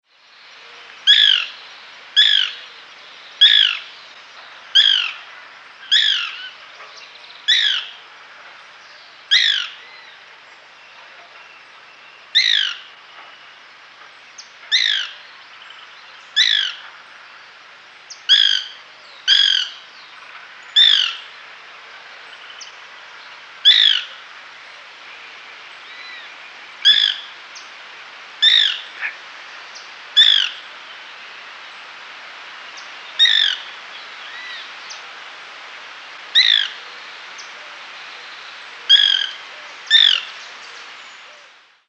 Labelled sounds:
White Woodpecker (Melanerpes candidus)
- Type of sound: song
- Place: El Relincho, Ecilda Paulier, San Jose, Uruguay
- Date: 2004-01-20